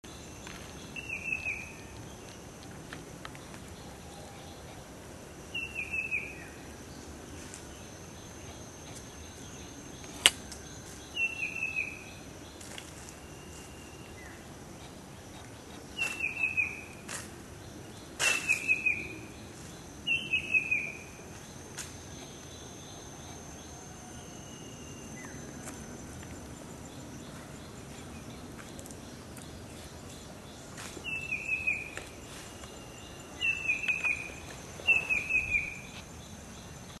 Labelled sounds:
Banded Bay Cuckoo (Cacomantis sonneratii)
- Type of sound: song
- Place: Tinjomoyo, Kota Semarang, Jawa Tengah, Indonesia
- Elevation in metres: 50
- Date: 2017-04-16 09:17